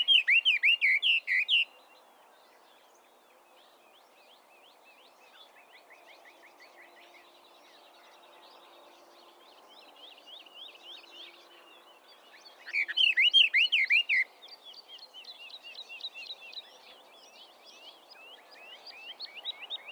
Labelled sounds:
Western Orphean Warbler (Curruca hortensis)
- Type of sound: song